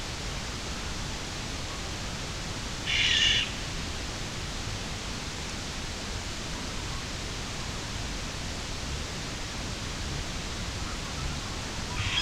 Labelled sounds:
Eastern Barn Owl (Tyto javanica)
- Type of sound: call